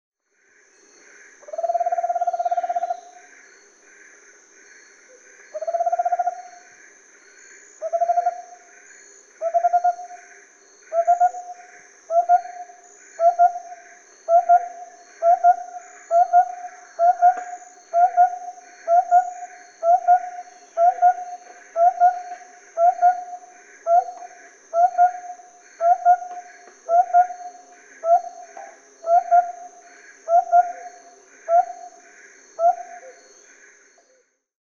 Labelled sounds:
Golden-whiskered Barbet (Psilopogon chrysopogon)